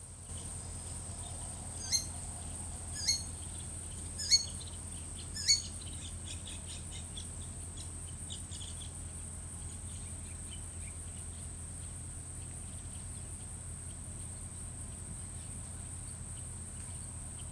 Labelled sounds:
Shikra (Accipiter badius)
- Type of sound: call
- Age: adult
- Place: University Campus, Maiduguri, Borno, Nigeria
- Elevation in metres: 340
- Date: 2021-07-02 18:30
- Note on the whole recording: Dusk. Bird hidden in thick leafy canopy. Call preceded by a high pitched and loud quick 4-note sound similar to that faintly heard from a distant responding individual at 0:49